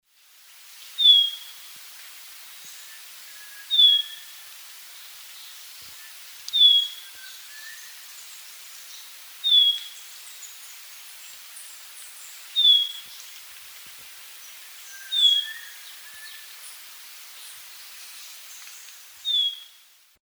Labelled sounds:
Blue-naped Chlorophonia (Chlorophonia cyanea)
- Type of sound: call
- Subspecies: longipennis
- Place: Napo: 'Cabañas San Isidro', 1-2 km SW Cosanga, Ecuador
- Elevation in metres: 2050